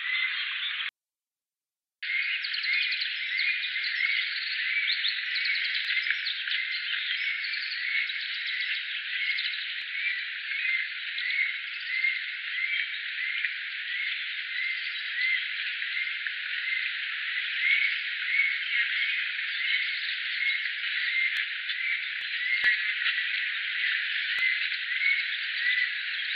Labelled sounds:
Black Stork (Ciconia nigra)